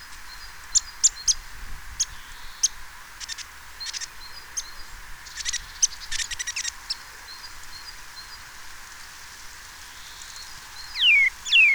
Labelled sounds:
Eurasian Nuthatch (Sitta europaea)
- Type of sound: song